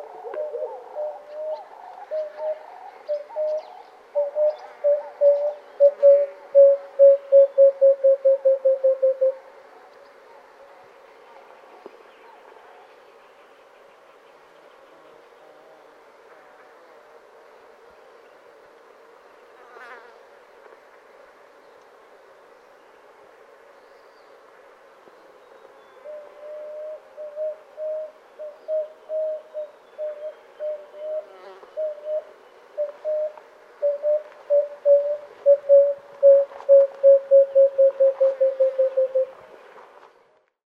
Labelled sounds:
Emerald-spotted Wood Dove (Turtur chalcospilos)
- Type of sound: song